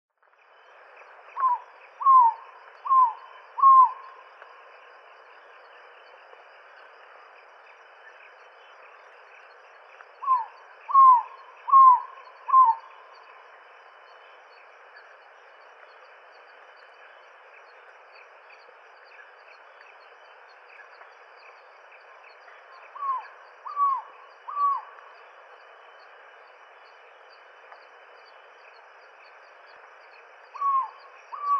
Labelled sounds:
African Barred Owlet (Glaucidium capense)
- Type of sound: song
- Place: Mutinondo Wilderness area, Northern Province, Zambia
- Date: 2017-12-14 04:00